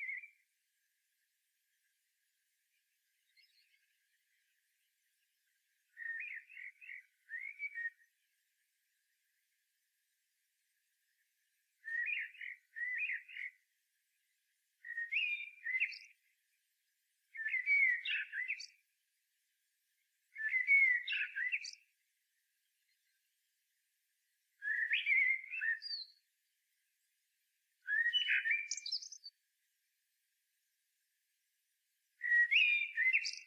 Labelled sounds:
Common Blackbird (Turdus merula)
- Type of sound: song